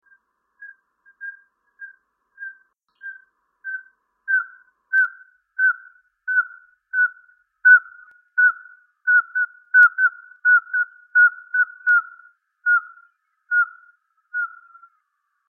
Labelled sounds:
Common Scoter (Melanitta nigra)
- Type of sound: flight call
- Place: Apelviken, Sweden
- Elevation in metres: 20
- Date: 2022-04-02 23:32